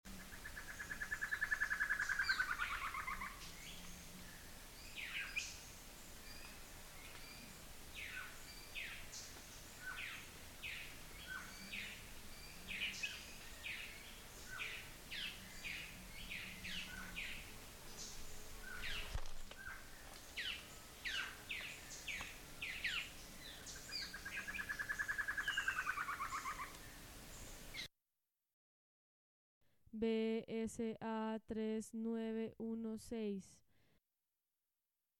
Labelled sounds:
Amazonian Antshrike (Thamnophilus amazonicus)